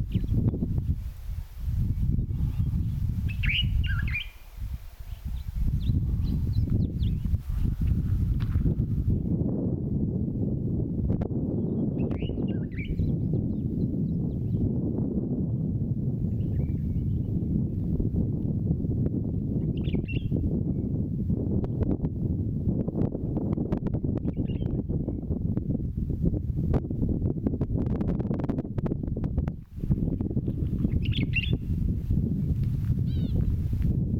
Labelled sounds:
African Red-eyed Bulbul (Pycnonotus nigricans)
- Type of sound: call